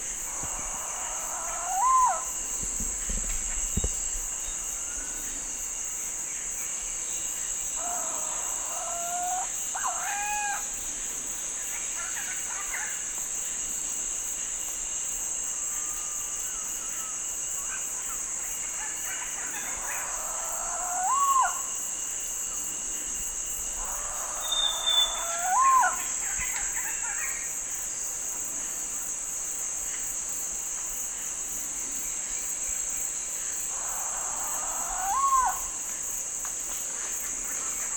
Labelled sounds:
White-crested Hornbill (Horizocerus albocristatus)
- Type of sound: call
- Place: Ankasa NP Ghana, Ghana
- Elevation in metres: 40
- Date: 2018-02-07 09:00